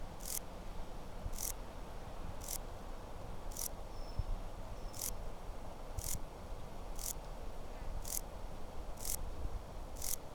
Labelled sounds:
Euchorthippus pulvinatus
- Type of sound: calling song